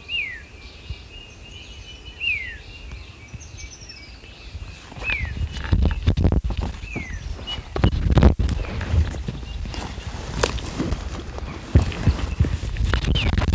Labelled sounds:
Santa Marta Bush Tyrant (Myiotheretes pernix)
- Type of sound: dawn song